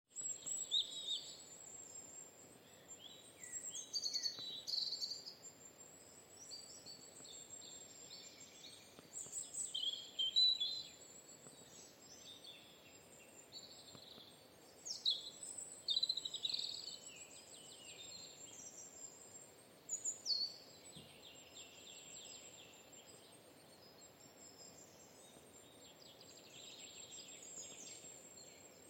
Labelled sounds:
European Robin (Erithacus rubecula)
- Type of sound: song
- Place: Spezzano della Sila, Province of Cosenza, Calabria, Italy
- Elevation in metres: 1200
- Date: 2024-03-26 17:50
- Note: ftz-arn-cdb-pns